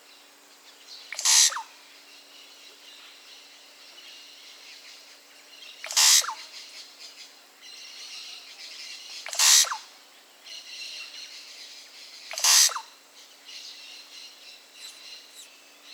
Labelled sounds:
Yellow-rumped Cacique (Cacicus cela)
- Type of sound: call
- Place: Reserva Natural Palmarí, Rio Javarí, AM, Brazil
- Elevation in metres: 80
- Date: 2018-09-23 09:30